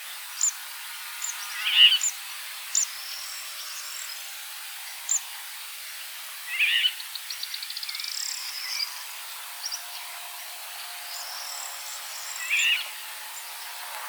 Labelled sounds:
Eurasian Golden Oriole (Oriolus oriolus)
- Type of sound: call
- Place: Montaud, Hérault, Occitanie, France
- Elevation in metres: 120
- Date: 2017-05-27 19:00